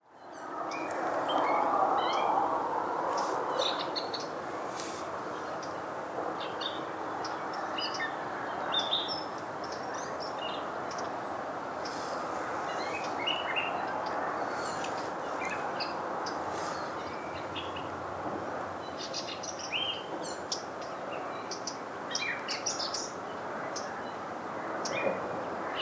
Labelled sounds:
Song Thrush (Turdus philomelos)
- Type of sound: song
- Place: Ribeira da Assêca - Ponte São Domingos, Tavira, Faro, Portugal
- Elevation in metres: 10
- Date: 2022-01-26 17:18